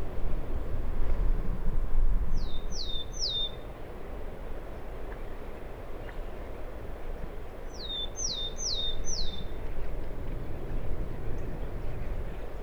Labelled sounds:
Willow Tit (Poecile montanus)
- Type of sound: song
- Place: Arrondissement de Verviers (near Waimes), Liège, Région Wallonne, Belgium
- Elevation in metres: 500
- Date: 2023-03-27 11:30